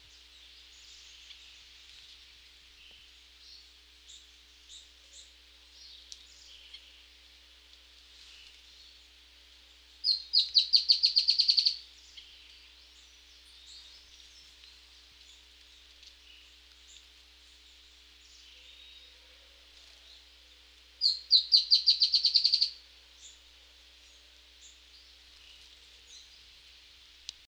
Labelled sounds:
Dusky-tailed Antbird (Drymophila malura)
- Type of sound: song